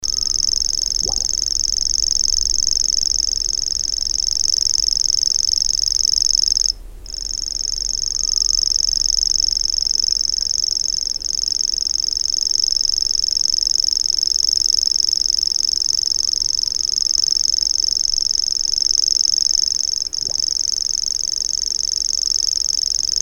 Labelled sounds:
Common Grasshopper Warbler (Locustella naevia)
- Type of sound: song
- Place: Dervaig, Argyll and Bute, Scotland, United Kingdom
- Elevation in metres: 0
- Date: 2011-05-03 20:50